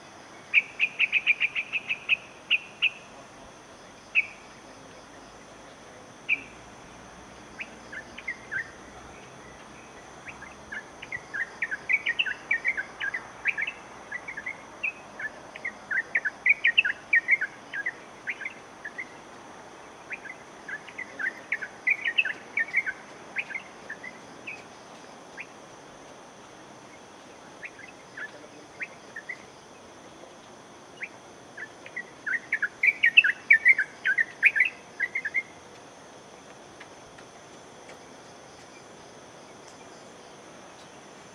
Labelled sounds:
Yellow-vented Bulbul (Pycnonotus goiavier)
- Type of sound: song
- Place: Jurong Lake Gardens, Singapore
- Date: 2022-01-22 06:39
- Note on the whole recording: Different individual from my recordings from the same morning